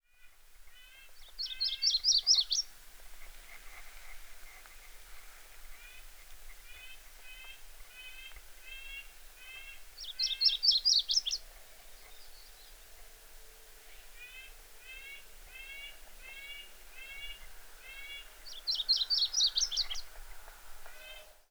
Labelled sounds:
Virginia's Warbler (Leiothlypis virginiae)
- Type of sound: call
- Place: Kanarraville, Iron County, Utah, United States
- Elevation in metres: 1700
- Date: 2024-04-17 07:44